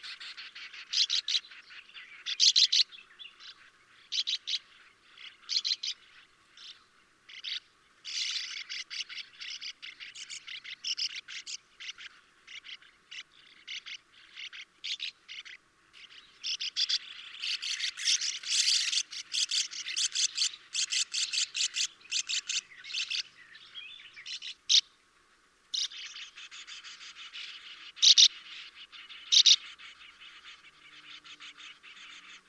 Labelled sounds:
Sand Martin (Riparia riparia)
- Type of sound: call